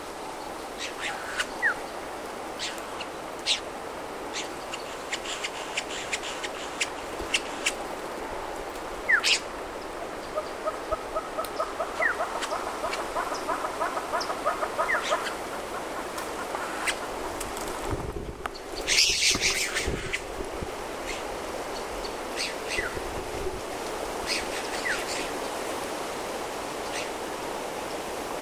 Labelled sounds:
Babbling Starling (Neocichla gutturalis)
- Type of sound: call
- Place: Manyoni, Singida, Tanzania
- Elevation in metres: 1400
- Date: 2014-07-28 12:17